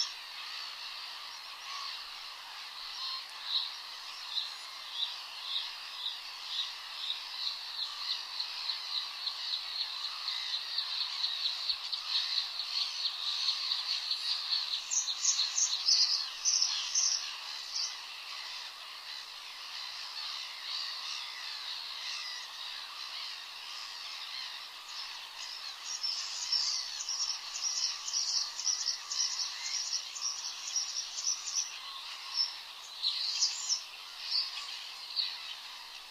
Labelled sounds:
Bluethroat (Luscinia svecica)
- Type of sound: song